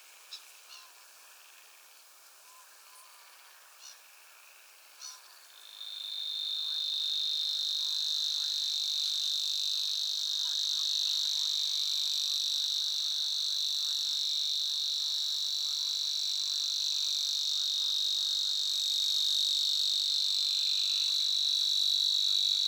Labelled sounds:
Savi's Warbler (Locustella luscinioides)
- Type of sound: song